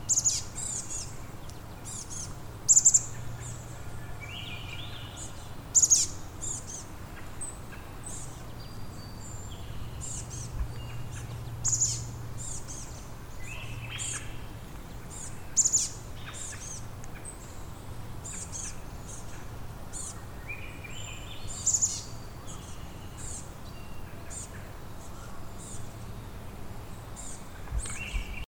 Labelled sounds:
Chestnut-backed Chickadee (Poecile rufescens)
- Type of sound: call